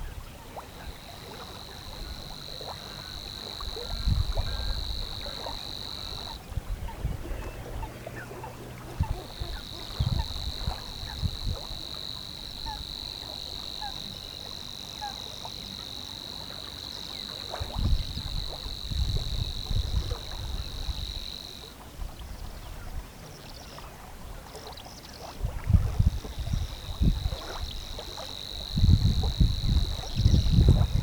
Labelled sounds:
Savi's Warbler (Locustella luscinioides)
- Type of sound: song